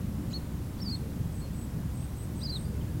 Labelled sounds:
Red-throated Pipit (Anthus cervinus)
- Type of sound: flight call
- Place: Tessenderlo, Limburg, Vlaanderen, Belgium
- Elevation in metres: 30
- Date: 2017-09-30 08:06
- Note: During Migration Count. In company of both Meadow and Tree Pipit